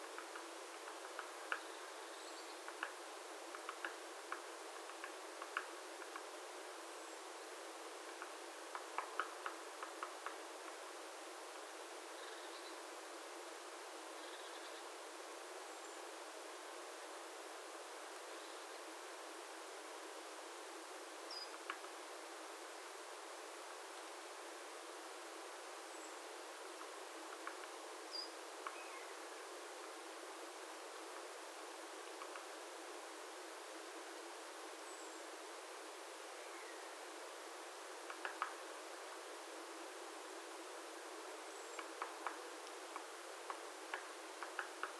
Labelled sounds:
Great Spotted Woodpecker (Dendrocopos major)
- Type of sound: alarm call, drumming
- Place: Bobingen / Schwettinger -in Bayern, Germany
- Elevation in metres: 516
- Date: 2018-09-06